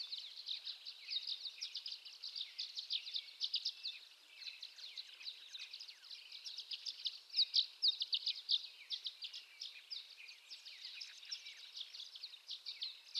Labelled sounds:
Violet-green Swallow (Tachycineta thalassina)
- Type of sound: dawn song